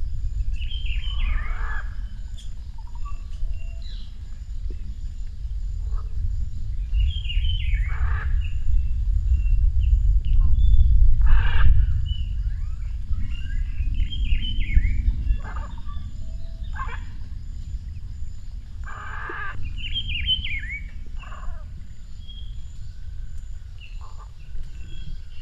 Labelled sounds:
Rufous-browed Peppershrike (Cyclarhis gujanensis)
- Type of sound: song